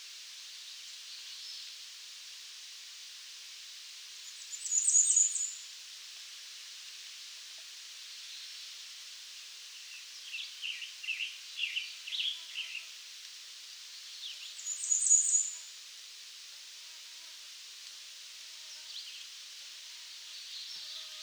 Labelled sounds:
Bay-breasted Warbler (Setophaga castanea)
- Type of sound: song